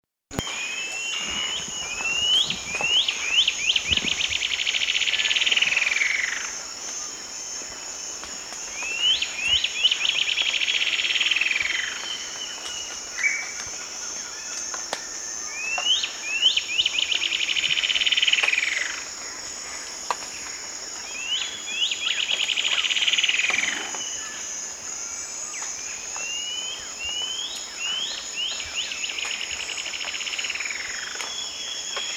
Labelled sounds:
Bluish-slate Antshrike (Thamnomanes schistogynus)
- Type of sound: song
- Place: Rio Chandless - Parque Estadual Chandless, Manoel Urbano - Acre, Brazil
- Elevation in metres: 180
- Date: 2019-05-07 07:00